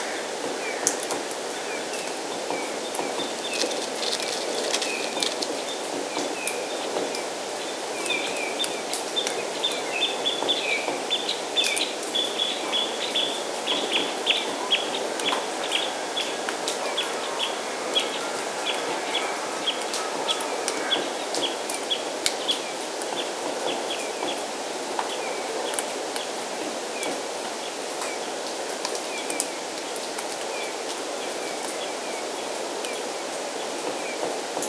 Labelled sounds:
Parrot Crossbill (Loxia pytyopsittacus)
- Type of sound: call, flight call
- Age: adult
- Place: Hansmyra, Straumsbukta, Norway
- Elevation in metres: 90
- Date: 2024-03-03 10:00